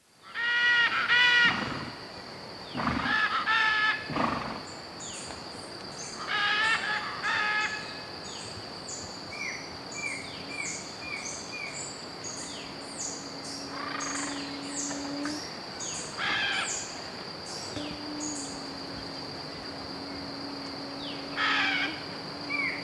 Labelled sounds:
Military Macaw (Ara militaris)
- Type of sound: song
- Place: PNN Picachos, San vicente del Caguán, Caquetá, Colombia
- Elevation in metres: 1300
- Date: 1997-11-01